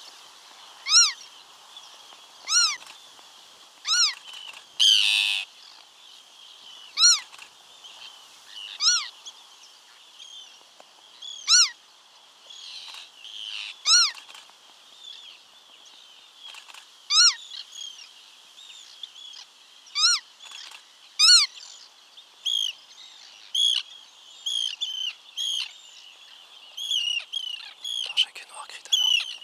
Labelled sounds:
Black-tailed Godwit (Limosa limosa)
- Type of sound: alarm call